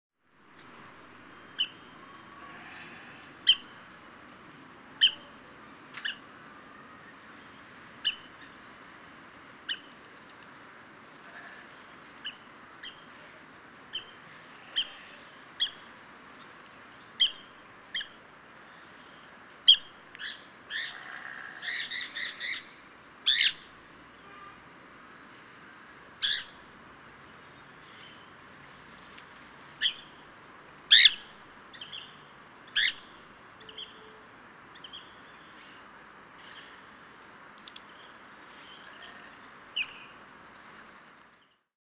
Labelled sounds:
Piapiac (Ptilostomus afer)
- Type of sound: call
- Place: Serrekunda, Kombo North, West Coast Region, Gambia
- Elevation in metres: 20
- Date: 2018-06-18 17:00